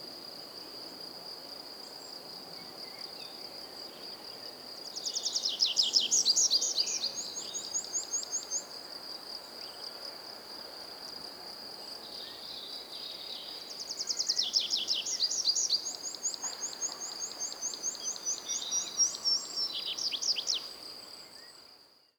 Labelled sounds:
Tree Pipit (Anthus trivialis)
- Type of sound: song